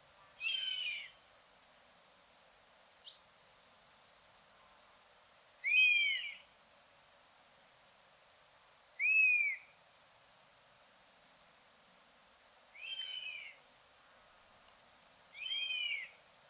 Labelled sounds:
European Honey Buzzard (Pernis apivorus)